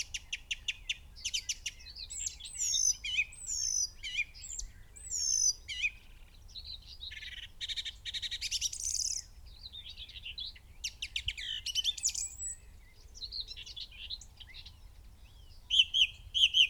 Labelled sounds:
Song Thrush (Turdus philomelos)
- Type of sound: song